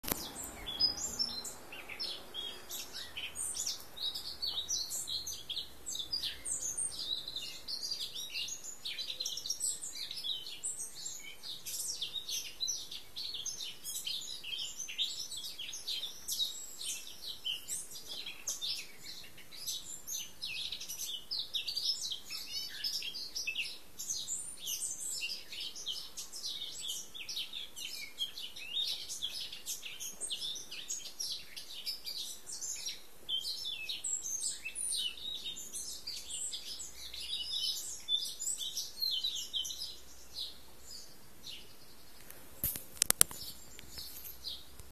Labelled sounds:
Eurasian Blackcap (Sylvia atricapilla)
- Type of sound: song
- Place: Provins, Seine-et-Marne, Île-de-France, France
- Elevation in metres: 90
- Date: 2016-06-24 21:15
- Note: Urban aera, the bird was singing from a garden, hidden in a tree. It's definitely a warbler, but which one? Thanks for your help!